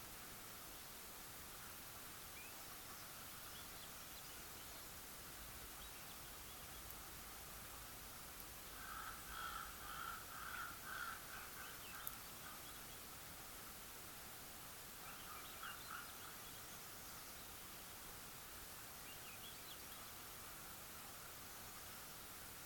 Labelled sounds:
Swainson's Thrush (Catharus ustulatus)